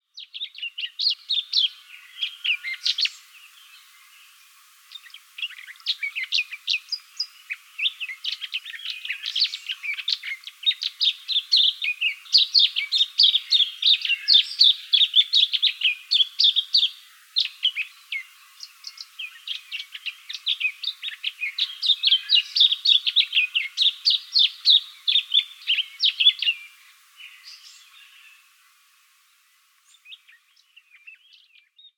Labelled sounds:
Orange River White-eye (Zosterops pallidus)
- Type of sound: song
- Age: adult
- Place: City of Matlosana (near Klerksdorp), Southern DC, North West, South Africa
- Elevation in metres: 1300
- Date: 2021-10-31 04:30
- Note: Calling from suburban garden